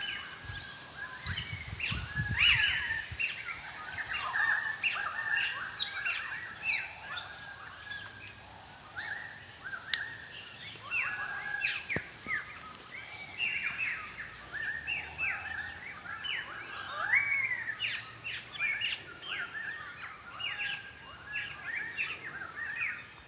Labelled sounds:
Pied Currawong (Strepera graculina)
- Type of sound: song